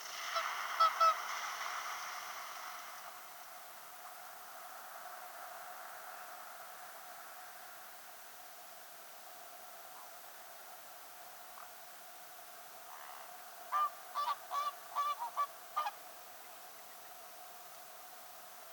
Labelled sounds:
Whooper Swan (Cygnus cygnus)
- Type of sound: flight call